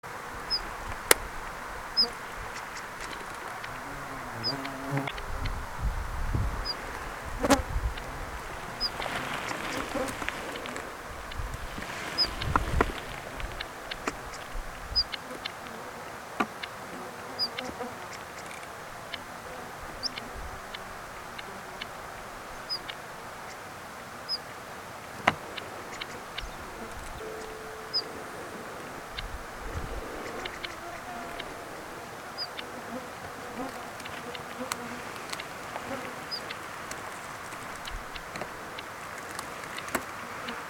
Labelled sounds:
Bluethroat (Luscinia svecica)
- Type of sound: alarm call
- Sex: male
- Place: Momskiy Natsional'nyy Ulus, Sakha Republic, Russian Federation
- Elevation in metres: 1200
- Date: 2021-07-04 16:30